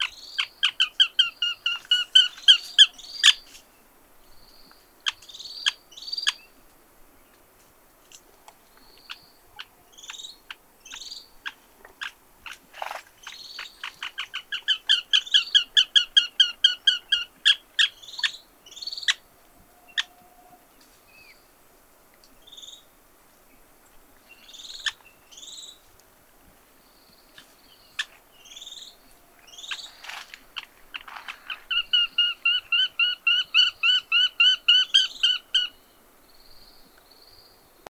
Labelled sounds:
Bar-bellied Woodpecker (Veniliornis nigriceps)
- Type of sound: call